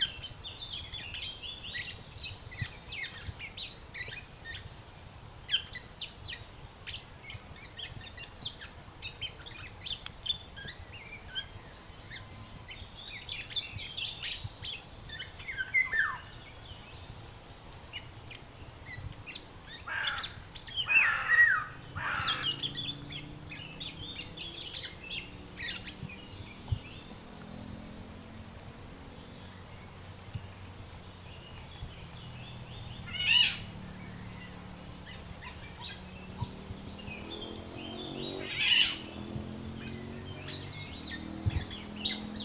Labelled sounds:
Eurasian Golden Oriole (Oriolus oriolus)